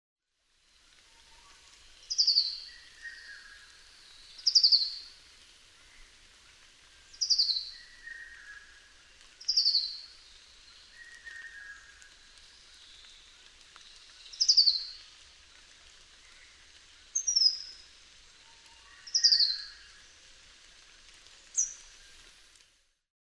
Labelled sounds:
Blue-throated Brown Sunbird (Cyanomitra cyanolaema)
- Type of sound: call
- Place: Royal Mile Budongo forest, Uganda
- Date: 2022-06-19 07:00